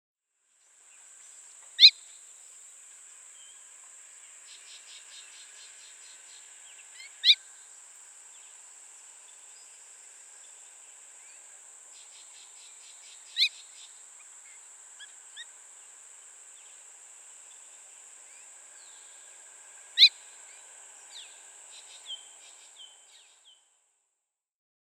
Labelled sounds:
White-breasted Woodswallow (Artamus leucorynchus)
- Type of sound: call
- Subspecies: leucopygialis
- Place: Bramston Beach, Cairns Regional, Queensland, Australia
- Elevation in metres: 0
- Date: 2020-01-21 16:30